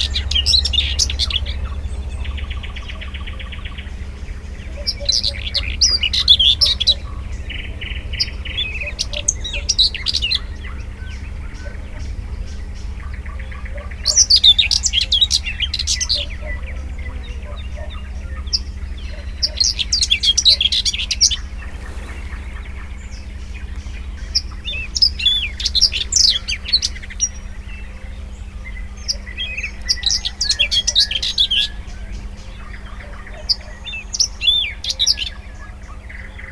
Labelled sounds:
Common Whitethroat (Curruca communis)
- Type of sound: song